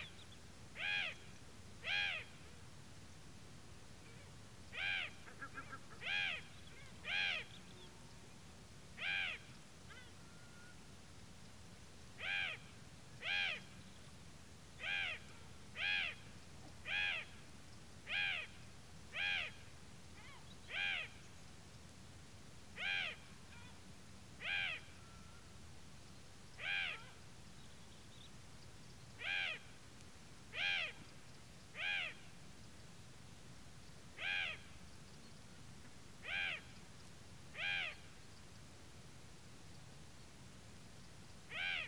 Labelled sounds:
Northern Raven (Corvus corax)
- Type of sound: call